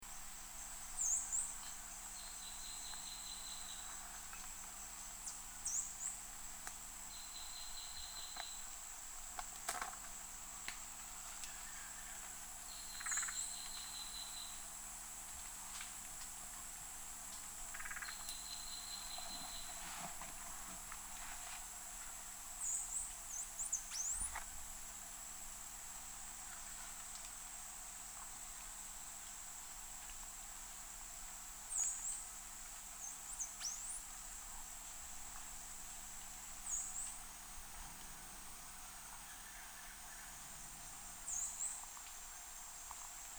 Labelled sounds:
Yellow-shouldered Grosbeak (Parkerthraustes humeralis)
- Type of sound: flight call, song
- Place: Parque estadual Chandless, State of Acre, Brazil
- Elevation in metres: 180
- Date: 2019-05-07 10:30